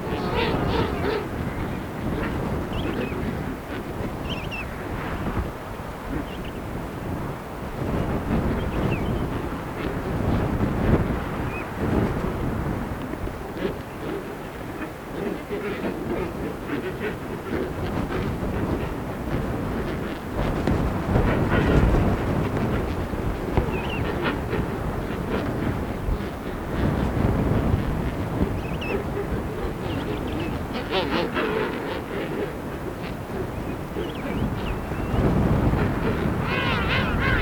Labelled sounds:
King Penguin (Aptenodytes patagonicus)
- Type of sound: call